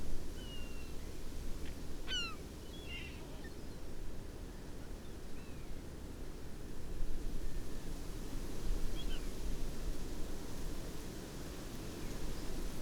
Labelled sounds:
European Herring Gull (Larus argentatus)
- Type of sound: call, flight call
- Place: Ryedale District (near East Lutton), North Yorkshire, England, United Kingdom
- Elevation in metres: 90
- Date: 2021-10-30 07:55
- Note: Herring gull call ... not edited ... background noise